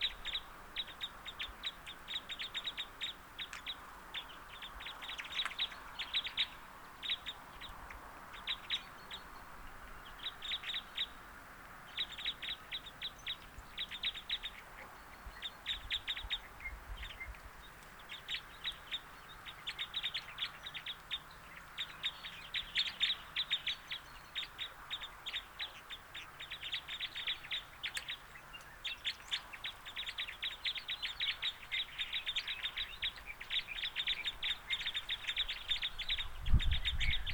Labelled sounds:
Red Crossbill (Loxia curvirostra)